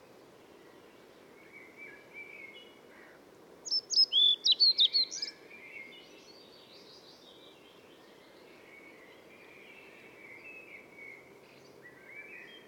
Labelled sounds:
European Pied Flycatcher (Ficedula hypoleuca)
- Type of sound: song